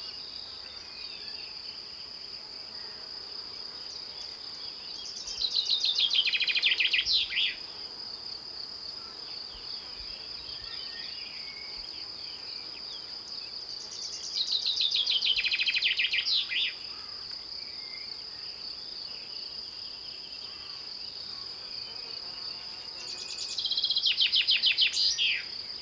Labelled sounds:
Common Chaffinch (Fringilla coelebs)
- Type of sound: song